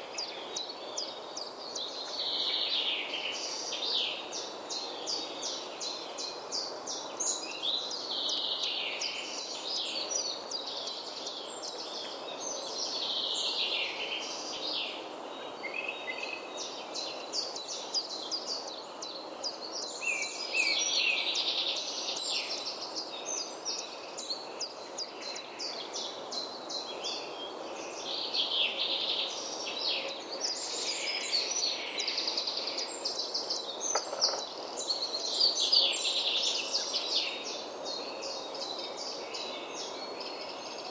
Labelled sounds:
Song Thrush (Turdus philomelos)
- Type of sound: song